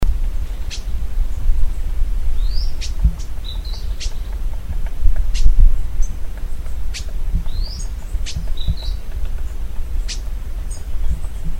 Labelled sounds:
Grey-throated Warbling Finch (Microspingus cabanisi)
- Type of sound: call
- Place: Ijuí, Rio Grande do Sul, Brazil
- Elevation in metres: 320
- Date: 2011-03-29 08:00